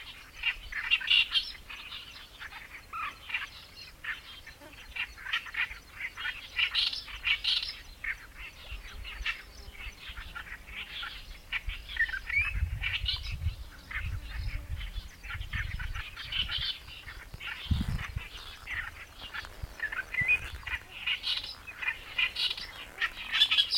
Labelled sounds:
Clamorous Reed Warbler (Acrocephalus stentoreus)
- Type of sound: song